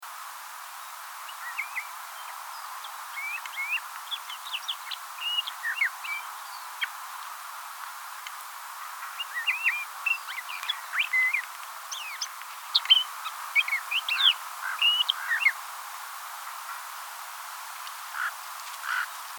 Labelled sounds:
LeConte's Thrasher (Toxostoma lecontei)
- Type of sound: song
- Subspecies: lecontei
- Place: Petroleum Club Rd., Maricopa, Kern County, California, United States
- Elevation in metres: 200
- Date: 2015-05-05 07:38
- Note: Same bird as XC408546